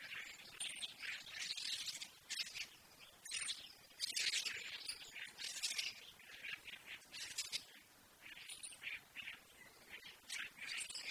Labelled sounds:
Common Starling (Sturnus vulgaris)